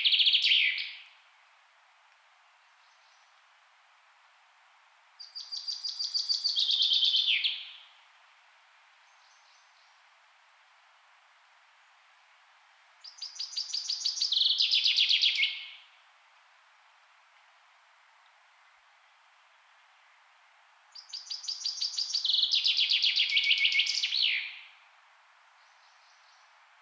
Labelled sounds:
Common Chaffinch (Fringilla coelebs)
- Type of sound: song